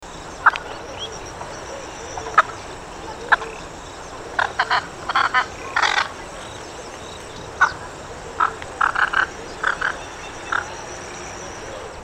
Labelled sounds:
Squacco Heron (Ardeola ralloides)
- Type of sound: call
- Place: Lake Ziway, Ethiopia
- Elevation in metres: 1600
- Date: 2014-12-29 15:30
- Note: calls from an adult bird flushing out of a marsh at the edge of the lake